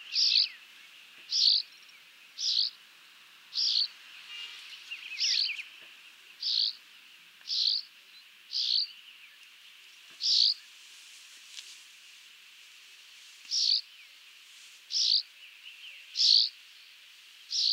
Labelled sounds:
Pink-rumped Rosefinch (Carpodacus waltoni)
- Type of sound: song